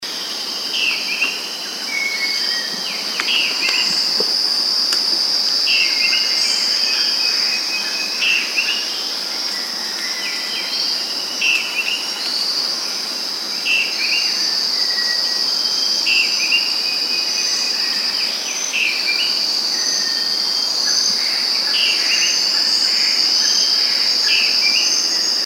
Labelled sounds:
Dwarf Tyrant-Manakin (Tyranneutes stolzmanni)
- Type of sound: song
- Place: Serra dos Carajás, PA, Brazil
- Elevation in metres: 380
- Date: 2006-01-20 07:30
- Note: Variation on typical song with three notes instead of two